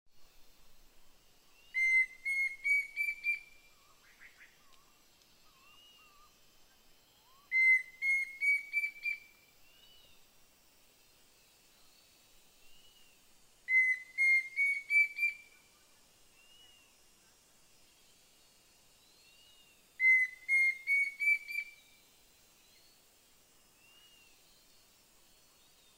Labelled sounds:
Pheasant Cuckoo (Dromococcyx phasianellus)
- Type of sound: song
- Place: Pipeline Road, Panama
- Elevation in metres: 70
- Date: 2008-02-25 08:30
- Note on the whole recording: Singing from 2-3m above the ground in reasonably open understory adjacent to the road